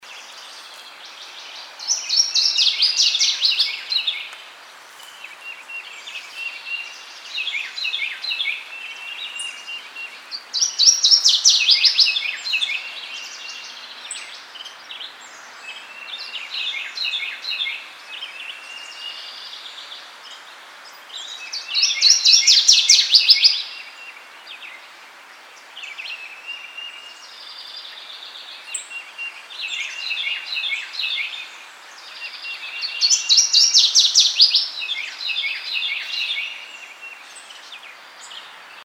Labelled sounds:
Northern Waterthrush (Parkesia noveboracensis)
- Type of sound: call, song
- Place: W Lancaster, Lancaster Co., Pennsylvania, United States
- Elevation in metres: 90
- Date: 2013-05-20 09:30